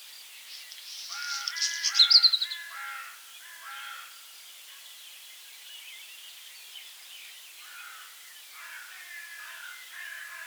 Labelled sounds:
Black Redstart (Phoenicurus ochruros)
- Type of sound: song